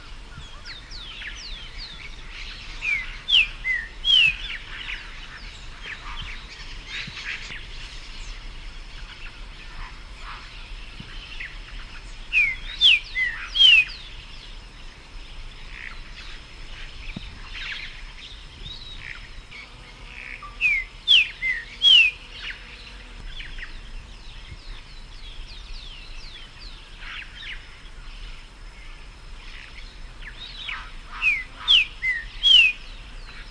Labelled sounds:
Green-winged Saltator (Saltator similis)
- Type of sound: song
- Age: adult
- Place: Parque Provincial Esmeralda, San Pedro, Misiónes, Argentina
- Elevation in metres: 400
- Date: 2004-11-27 19:00
- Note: Songs of a saltator perched in a treetop in secondary forest